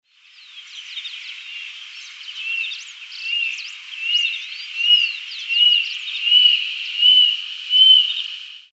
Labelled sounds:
Brushland Tinamou (Nothoprocta cinerascens)
- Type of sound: song
- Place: Villa General Belgrano, Cordoba, Argentina
- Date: 2002-12-29